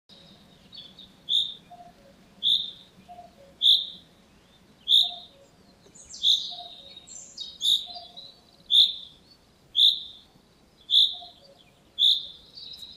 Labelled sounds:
Common Chaffinch (Fringilla coelebs)
- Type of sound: call
- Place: Dahme-Spreewald (near Königs Wusterhausen), Brandenburg, Germany
- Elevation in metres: 40
- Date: 2019-06-24 08:58